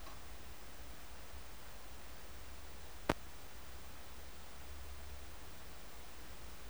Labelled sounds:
Leptophyes boscii
- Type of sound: calling song
- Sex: male
- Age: adult
- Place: Verona, Mt. Baldo, Italy
- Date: 1981-07-14
- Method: studio recording
- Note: Filename: lebo8101_125.wav; light: position-detection lamp; tape no.: R81-2; oder CH0805; Mikroentfernung 10 cm